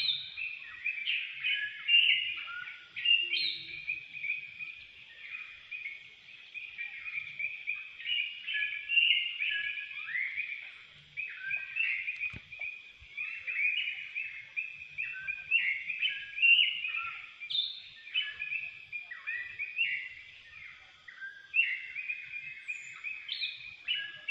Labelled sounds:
Rüppell's Robin-Chat (Cossypha semirufa)